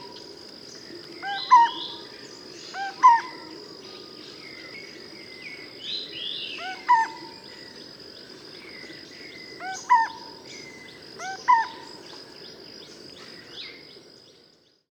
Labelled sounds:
Lineated Barbet (Psilopogon lineatus)
- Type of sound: call